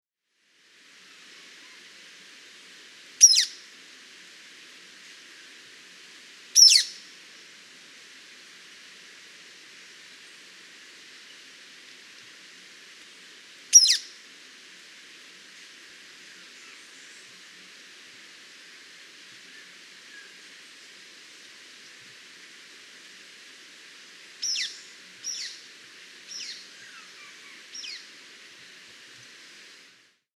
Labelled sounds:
Golden-bellied Flycatcher (Myiodynastes hemichrysus)
- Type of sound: call
- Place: Tapantí NP, Cartago, Costa Rica
- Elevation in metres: 1250
- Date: 2010-03-16 09:30
- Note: (Background: Collared Trogon)